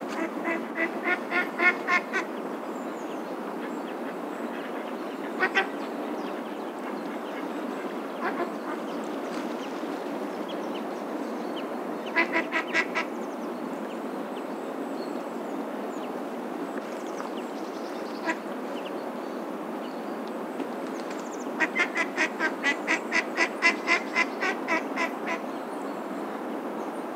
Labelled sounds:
Mallard (Anas platyrhynchos)
- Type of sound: alarm call
- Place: Augsburg, Lech km 47, 0--km 50, 4, Germany
- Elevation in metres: 500
- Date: 2014-09-30 09:00
- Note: alarmcall - (female?) -- at riverside of 'Lech' -- 3 ducks in water...while splishing